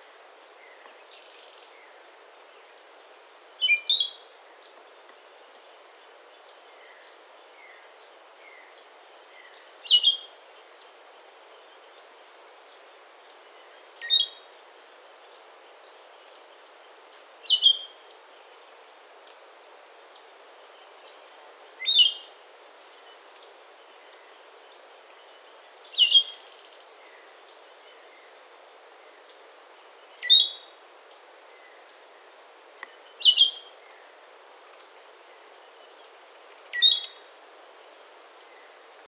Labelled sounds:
Andean Solitaire (Myadestes ralloides)
- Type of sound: song